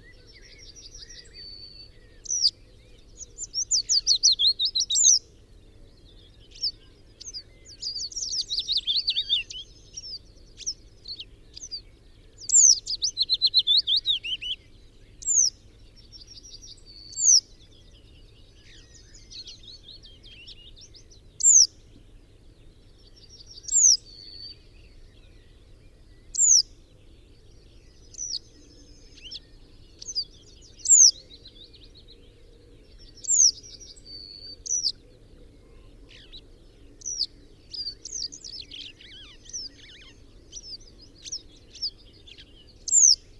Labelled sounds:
Western Yellow Wagtail (Motacilla flava)